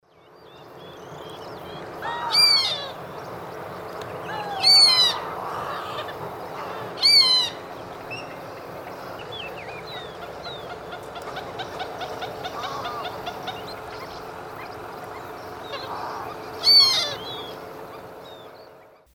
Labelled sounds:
Purple Gallinule (Porphyrio martinica)
- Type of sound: calls
- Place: Manabí: La Segua marsh (Chone lakes), Ecuador
- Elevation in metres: 20